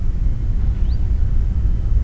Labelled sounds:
Common Chiffchaff (Phylloscopus collybita)
- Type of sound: call, flight call, nocturnal flight call
- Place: Cimetière du Père Lachaise, France
- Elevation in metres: 90
- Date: 2023-10-12 6:46
- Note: First ID as trochilus